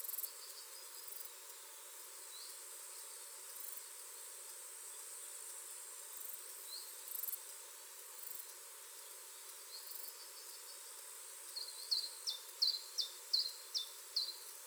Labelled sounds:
Common Chiffchaff (Phylloscopus collybita)